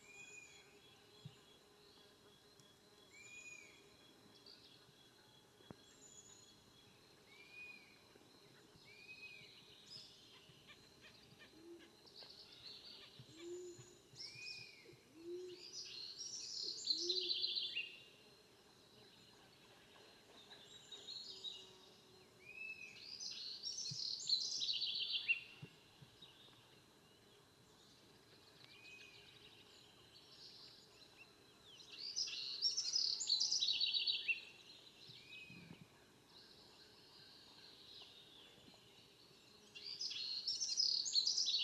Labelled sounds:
Band-tailed Pigeon (Patagioenas fasciata)
- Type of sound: song